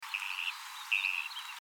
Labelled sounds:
Eurasian Dotterel (Charadrius morinellus)
- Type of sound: call
- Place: Dune reserve near Castricum, Noord-Holland, Netherlands
- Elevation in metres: 10
- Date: 2008-05-27 20:31
- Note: A beautiful adult summer (male), quite late and quite tame and very welcome!